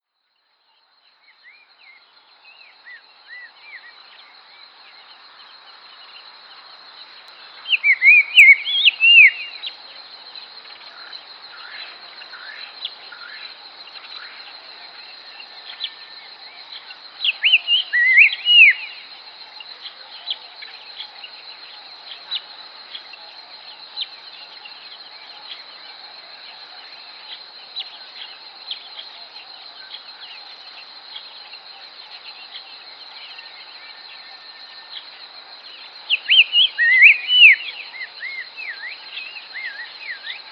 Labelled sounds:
Black-crowned Tchagra (Tchagra senegalus)
- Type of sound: song
- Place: Kombo South, West Coast Region, Gambia
- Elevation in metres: 20
- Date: 2018-10-19 08:30
- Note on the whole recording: with Ebrima W. Barry, birdguide